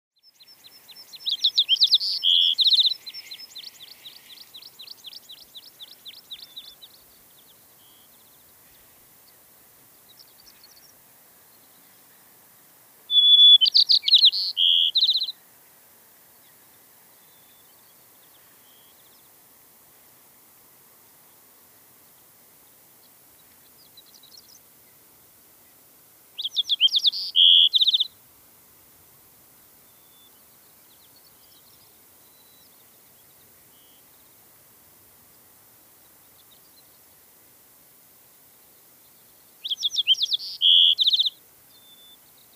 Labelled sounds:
White-crowned Sparrow (Zonotrichia leucophrys)
- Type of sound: call, song
- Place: Beartooth Pass area, Carbon County, Montana, United States
- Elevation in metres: 3100
- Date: 2015-06-03 08:51